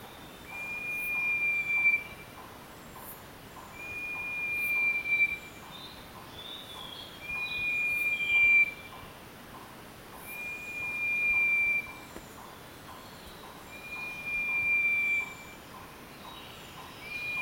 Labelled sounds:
Winifred's Warbler (Scepomycter winifredae)
- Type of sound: song
- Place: Uluguru Mts. Above Tegetero Mission, Tanzania
- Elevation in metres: 1400
- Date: 2015-09-11 08:30